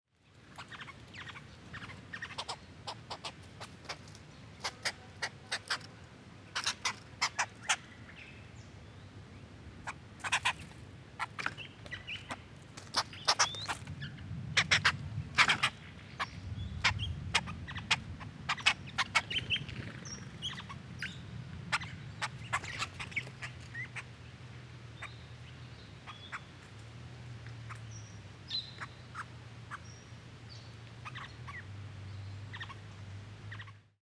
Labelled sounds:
White-browed Babbler (Pomatostomus superciliosus)
- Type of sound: call
- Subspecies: gilgandra
- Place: The Pilliga, New South Wales, Australia
- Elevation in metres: 320
- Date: 2020-06-27 10:30